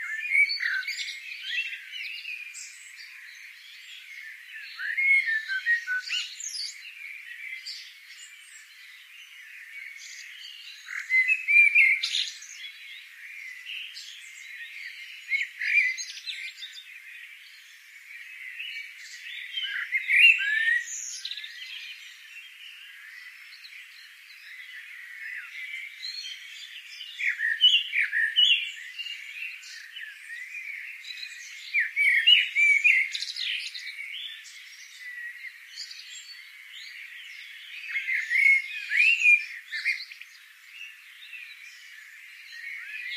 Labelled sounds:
Common Blackbird (Turdus merula)
- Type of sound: song